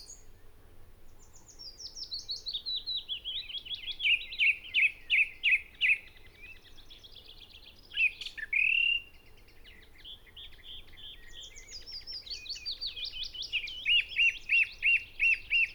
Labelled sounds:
Song Thrush (Turdus philomelos)
- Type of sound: song